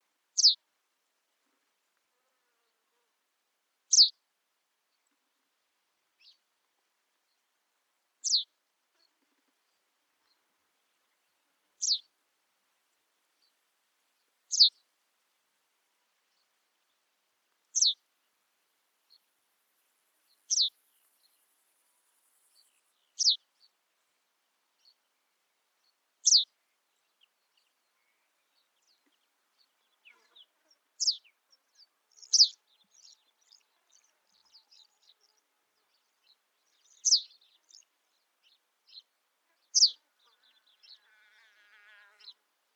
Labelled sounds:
Pallas's Reed Bunting (Emberiza pallasi)
- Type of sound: call
- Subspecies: lydiae
- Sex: male
- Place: Chzharagalantöyn Somon, Bayantumen, Dornod, Mongolia
- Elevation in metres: 700
- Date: 2005-06-23 14:00
- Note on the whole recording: Derris (Chi) Grass, arid grazed grassland. Normalised, 8dB NR, 12dB HP 1kHz. Gaps removed